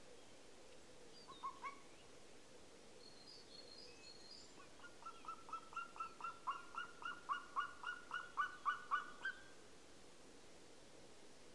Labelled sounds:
Golden Eagle (Aquila chrysaetos)
- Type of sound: Maybe it’s "the Golden Eagle’s Black Woodpecker call”?
- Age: adult
- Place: Umeå, Umeå Municipality, Västerbottens län, Sweden
- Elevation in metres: 10
- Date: 2023-05-05 03:00
- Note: Unmodified, falsetto/ascending and rather loudly call of an adult Golden Eagle, most likely around hatching; probably the same (type of) call as in XC837152, the call resembling one of the calls by the Black Woodpecker (Dryocopus martius). So, maybe it’s "the Golden Eagle’s Black Woodpecker call”? If so, that call was likely referred to by Erik Rosenberg, in his book “Fåglar i Sverige” (1967), and interpreted as an anxiety (or, my comment: maybe warning?) call. Territory code: Ume02AC; coordinates given are not for that site but for the center of Umeå municipality. The recording was made within <100 m from the nest; recorder being deployed in October 2022 with delayed start date until 15 February 2023. Habitat: small hill with coniferous forest of pine (Pinus sylvestris) and spruce (Picea abies), altidude: approx. 290 m asl